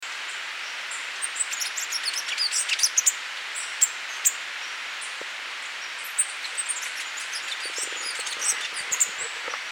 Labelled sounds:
Yellow-thighed Brushfinch (Atlapetes tibialis)
- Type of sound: song
- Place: Miriam's Quetzals, Copey, Dota, Provincia de Cartago, Costa Rica
- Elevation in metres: 3000
- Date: 2015-12-16 06:00